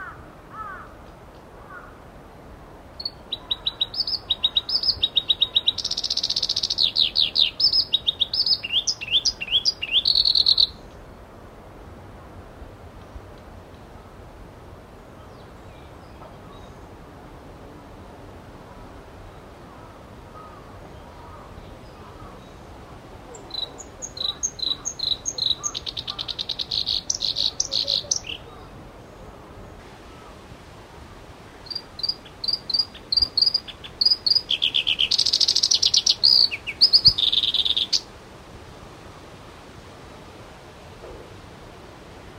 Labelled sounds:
Black-browed Reed Warbler (Acrocephalus bistrigiceps)
- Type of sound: song